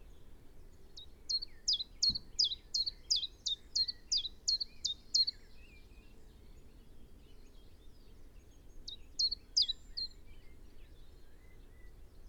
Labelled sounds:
Common Chiffchaff (Phylloscopus collybita)
- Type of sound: song